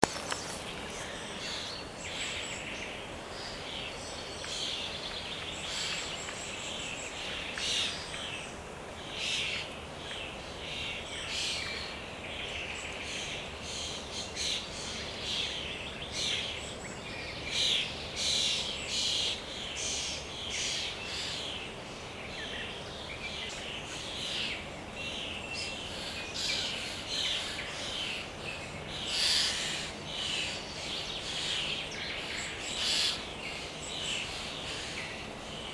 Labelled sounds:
Common Starling (Sturnus vulgaris)
- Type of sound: begging call
- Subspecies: vulgaris
- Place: Cheboksary, gorod Cheboksary, Республика Чувашская - Чувашия, Russian Federation
- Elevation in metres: 190
- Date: 2014-06-03 13:30